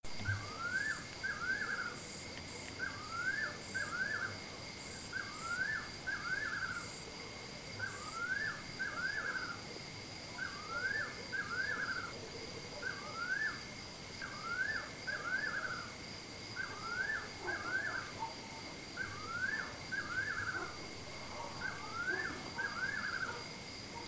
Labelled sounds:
Fiery-necked Nightjar (Caprimulgus pectoralis)
- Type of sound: call
- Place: Grahamstown, Western District, Eastern Cape, South Africa
- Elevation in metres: 600
- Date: 2015-04-15 04:30